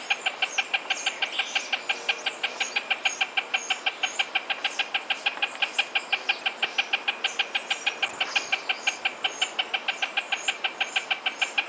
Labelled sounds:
Pinto's Spinetail (Synallaxis infuscata)
- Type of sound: aggressive call